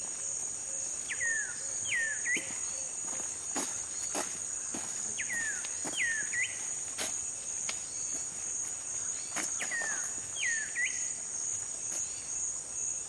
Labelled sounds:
African Emerald Cuckoo (Chrysococcyx cupreus)
- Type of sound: song
- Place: Track E of Gyankobo, Twifo, Central., Ghana
- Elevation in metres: 140
- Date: 2017-11-25 08:08